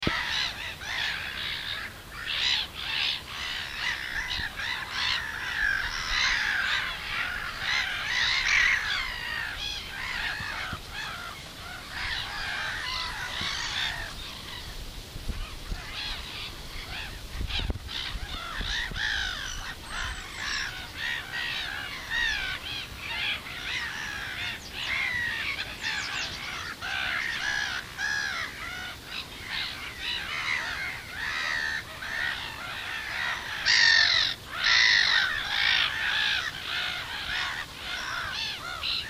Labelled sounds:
Black-headed Gull (Chroicocephalus ridibundus)
- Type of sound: call
- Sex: female, male
- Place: Le Teich, Gironde, Aquitaine, France
- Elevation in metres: 0
- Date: 2013-06-14 13:00
- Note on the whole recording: Flock of about 45-50 birds fishing together, some of them flying above the swimming group. Lagoon surrounded by aquatic vegetation in a delta. Adults in breeding plumage with typical black head